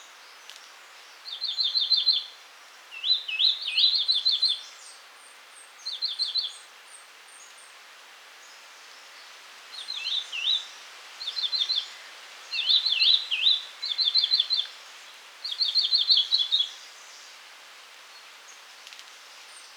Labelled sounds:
Green Shrike-babbler (Pteruthius xanthochlorus)
- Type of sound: song